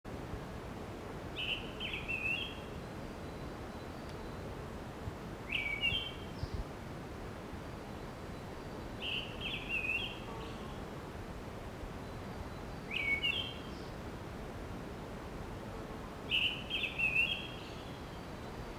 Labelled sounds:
Brown-headed Thrush (Turdus chrysolaus)
- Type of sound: song
- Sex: male
- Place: Yuzhno-Sakhalinsk, Gorod Yuzhno-Sakhalinsk, Sakhalinskaya oblast', Russian Federation
- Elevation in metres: 240
- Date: 2013-07-12 22:00